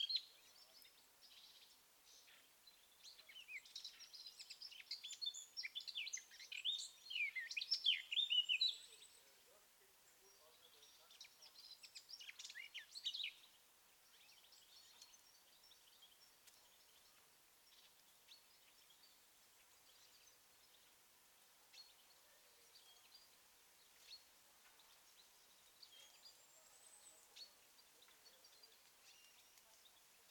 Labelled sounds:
Eurasian Blackcap (Sylvia atricapilla)
- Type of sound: song